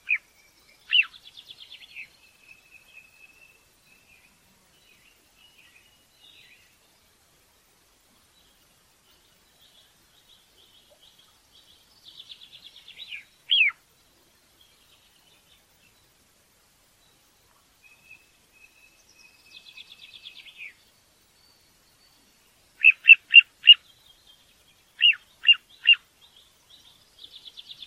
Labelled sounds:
Little Ringed Plover (Charadrius dubius)